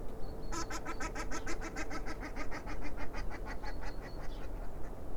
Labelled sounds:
Common Shelduck (Tadorna tadorna)
- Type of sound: flight call
- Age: adult
- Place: Kristinelund, Mörbylånga Municipality, Kalmar län, Sweden
- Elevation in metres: 20
- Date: 2022-05-14 06:17